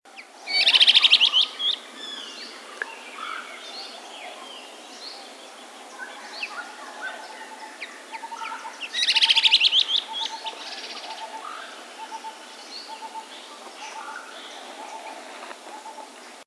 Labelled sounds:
Common Woodshrike (Tephrodornis pondicerianus)
- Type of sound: call
- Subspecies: orientis
- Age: adult
- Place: Yok Don National Park, Đắk Lắk, Vietnam
- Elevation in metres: 190
- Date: 2023-03-15 07:30